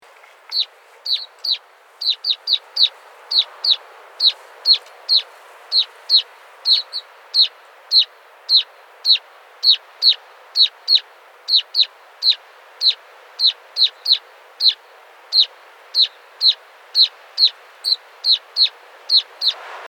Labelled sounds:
Canyon Wren (Catherpes mexicanus)
- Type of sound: call
- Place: United States Picture Canyon, Baca Co., Colorado, United States
- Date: 2008-05-29 16:30